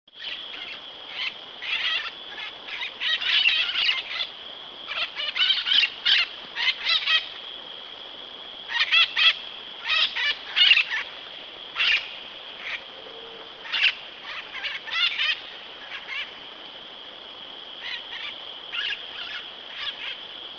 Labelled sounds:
White-eyed Parakeet (Psittacara leucophthalmus)
- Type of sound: flight call
- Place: São Domingos, State of Goiás, Brazil
- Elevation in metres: 762
- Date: 2014-08-19 10:15